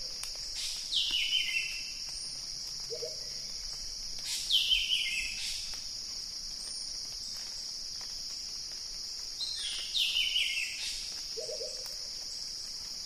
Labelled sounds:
Balicassiao (Dicrurus balicassius)
- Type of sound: song